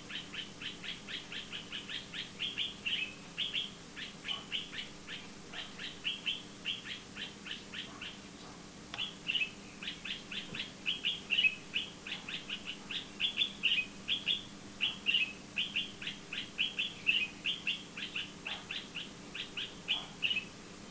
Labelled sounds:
Dark-capped Bulbul (Pycnonotus tricolor)
- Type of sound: alarm call